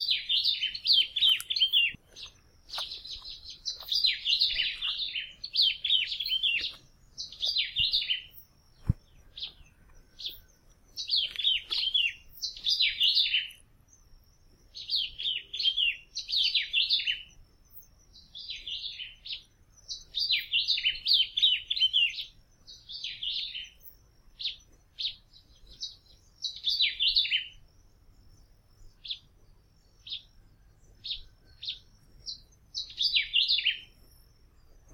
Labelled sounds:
Russet-capped Tesia (Tesia everetti)
- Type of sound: song
- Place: Poco Ranaka, Flores, Indonesia
- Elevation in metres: 1600
- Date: 2013-08-21 09:00